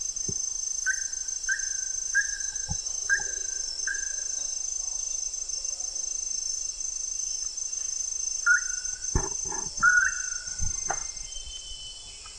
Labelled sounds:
Short-tailed Nighthawk (Lurocalis semitorquatus)
- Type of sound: flight call
- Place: Caracaraí, Roraima, Brazil
- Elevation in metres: 100
- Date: 2016-01-21 18:30